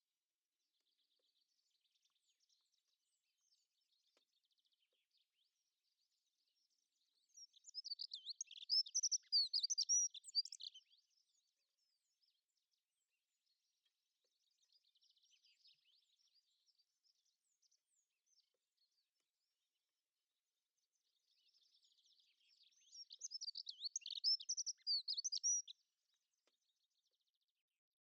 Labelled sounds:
Rock Bunting (Emberiza cia)
- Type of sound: song